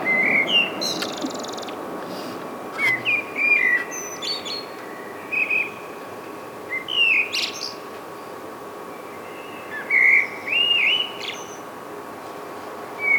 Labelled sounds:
Common Blackbird (Turdus merula)
- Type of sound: song